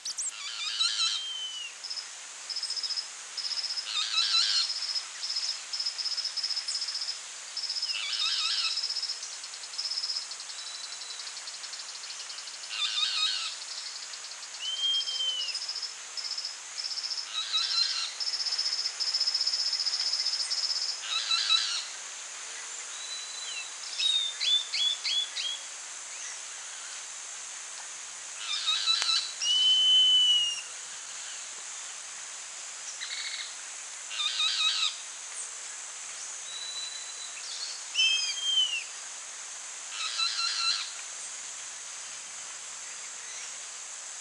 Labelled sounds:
Boat-billed Flycatcher (Megarynchus pitangua)
- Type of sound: song
- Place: Finca La Bretaña, Vereda Guaracuara, San Luis de Palenque, Casanare, Colombia
- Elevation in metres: 190
- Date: 2012-07-06 09:00